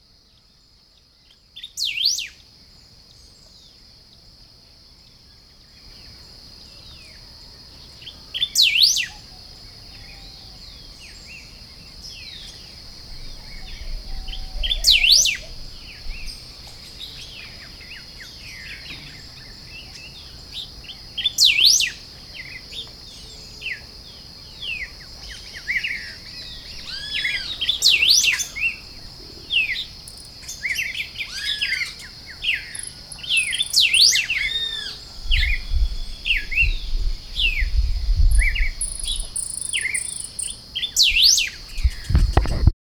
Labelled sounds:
Golden-billed Saltator (Saltator aurantiirostris)
- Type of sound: song
- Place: Carlos Pellegrini, Corrientes, Argentina
- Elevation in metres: 70
- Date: 2017-03-30 07:00